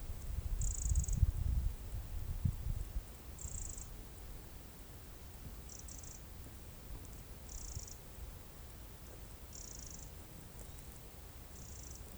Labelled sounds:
Eurasian Wren (Troglodytes troglodytes)
- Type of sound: alarm call
- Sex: female
- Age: adult
- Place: Sérignan, Hérault, Occitanie, France
- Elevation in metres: 0
- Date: 2019-12-28 16:00